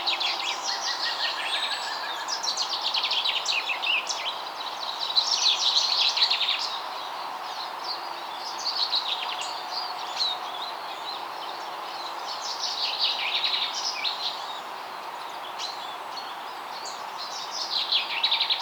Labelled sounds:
Common Chaffinch (Fringilla coelebs)